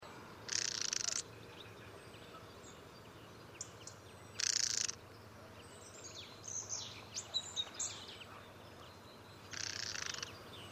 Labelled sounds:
Mistle Thrush (Turdus viscivorus)
- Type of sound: call
- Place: Esparreguera, Baix Llobregat, Catalunya, Spain
- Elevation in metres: 240
- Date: 2020-11-08 11:00